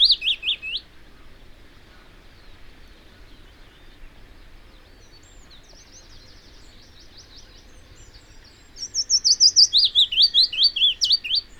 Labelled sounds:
Willow Warbler (Phylloscopus trochilus)
- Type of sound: song